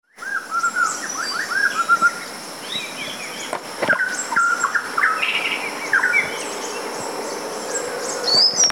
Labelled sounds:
White-crowned Shama (Copsychus stricklandii)
- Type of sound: song
- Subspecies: stricklandii
- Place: Crocker NP Headquarters, nr. Keningau, Sabah, Malaysia
- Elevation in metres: 1100
- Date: 2013-06-19 07:00